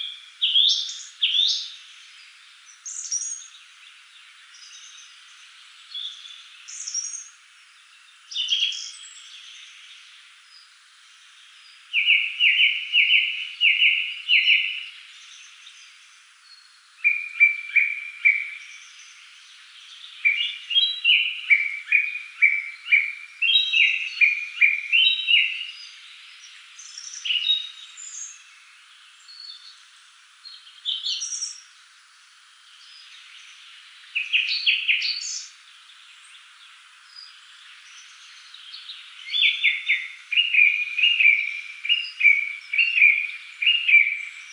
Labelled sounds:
Song Thrush (Turdus philomelos)